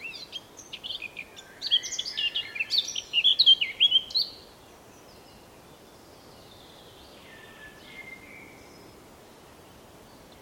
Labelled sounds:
Eurasian Blackcap (Sylvia atricapilla)